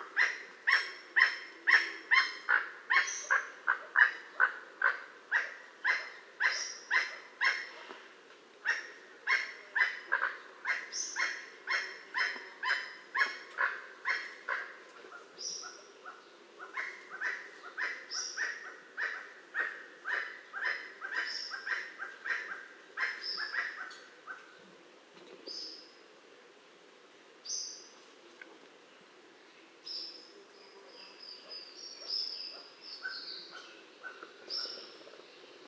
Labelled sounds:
Emerald Toucanet (Aulacorhynchus prasinus)
- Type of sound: call